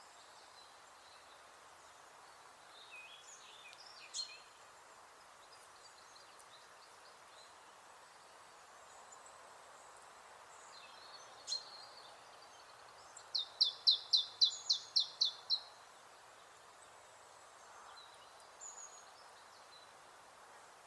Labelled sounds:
Iberian Chiffchaff (Phylloscopus ibericus)
- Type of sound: song